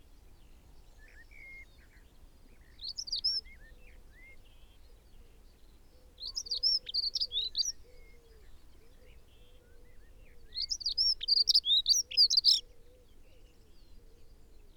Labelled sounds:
Dunnock (Prunella modularis)
- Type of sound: song
- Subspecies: occidentalis
- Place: Ryedale District, (near West Lutton), North Yorkshire, England, United Kingdom
- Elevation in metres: 100
- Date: 2021-04-29 08:02